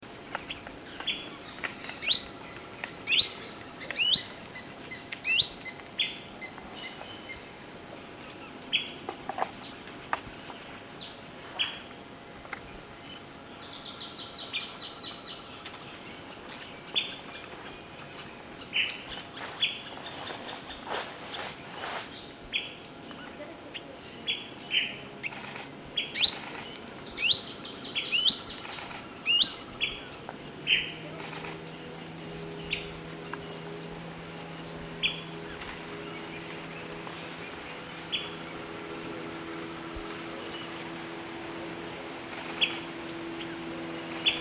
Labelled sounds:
Yellow-olive Flatbill (Tolmomyias sulphurescens)
- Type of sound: song
- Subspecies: pallescens
- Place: Puerto Hamburgo, Riberalta, Beni, Bolivia
- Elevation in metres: 130
- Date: 2018-07-22 08:00